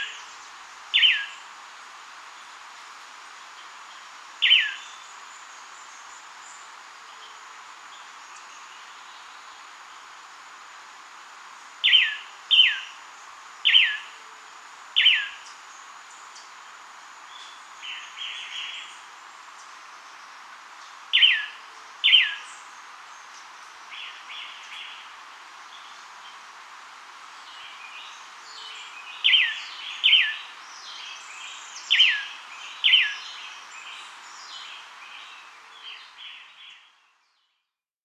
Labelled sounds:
Yungas Manakin (Chiroxiphia boliviana)
- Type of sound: call